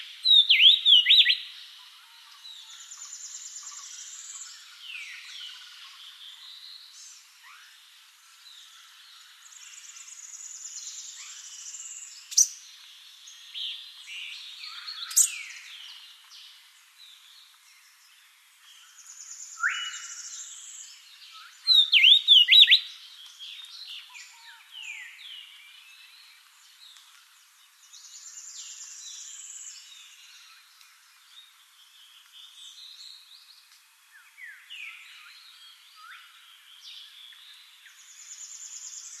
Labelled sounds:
Speckle-breasted Wren (Pheugopedius sclateri)
- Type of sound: call, song
- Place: Jorupe reserve, east of Macará, Loja, Ecuador
- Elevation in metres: 700
- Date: 2015-01-19 10:00